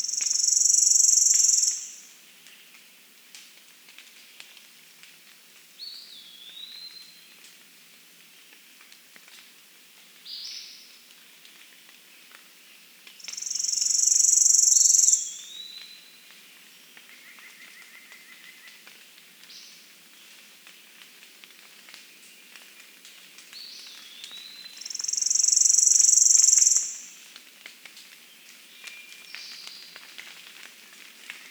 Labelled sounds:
Worm-eating Warbler (Helmitheros vermivorum)
- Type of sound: song